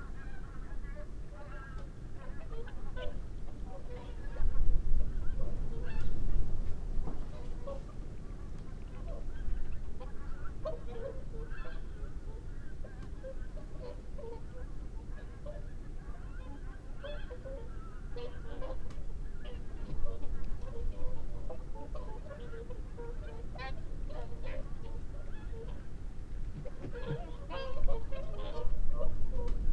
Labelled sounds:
Whooper Swan (Cygnus cygnus)